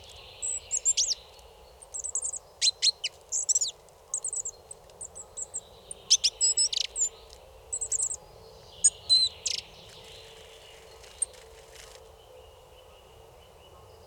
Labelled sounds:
Goldcrest (Regulus regulus)